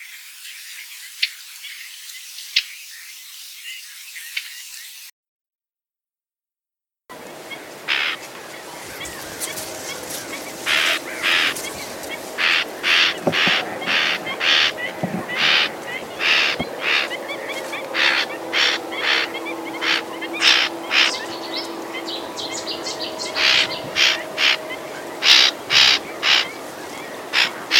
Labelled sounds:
Eurasian Reed Warbler (Acrocephalus scirpaceus)
- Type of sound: alarm call, clicking call
- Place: Vauvert, Gard, Languedoc-Roussillon, France
- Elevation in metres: 0
- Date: 2017-04-07 06:00